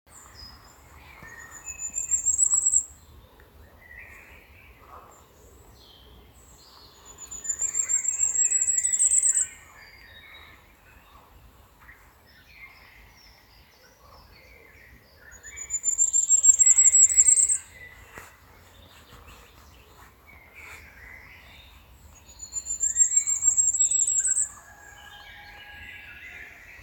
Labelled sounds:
Common Firecrest (Regulus ignicapilla)
- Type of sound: song
- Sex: male
- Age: adult
- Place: Mishagen, Brasschaat, Belgium
- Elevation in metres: 20
- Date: 2021-03-25